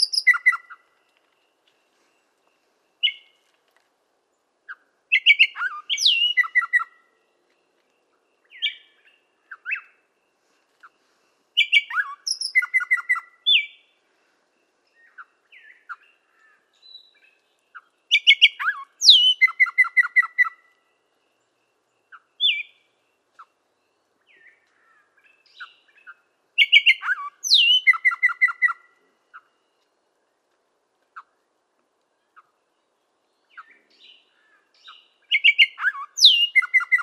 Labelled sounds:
Blue Mockingbird (Melanotis caerulescens)